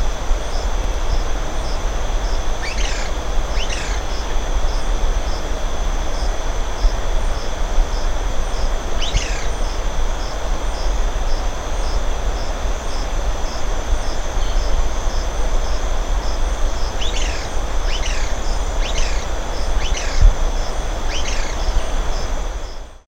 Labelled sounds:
Black-backed Tody-Flycatcher (Poecilotriccus pulchellus)
- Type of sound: call?